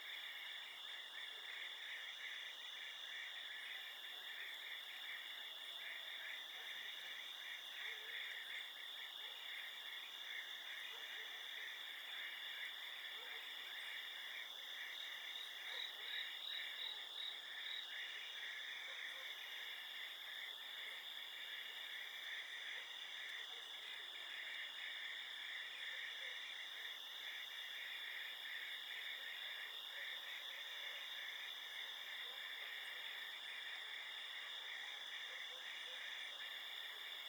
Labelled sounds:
European Bee-eater (Merops apiaster)
- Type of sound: nocturnal flight call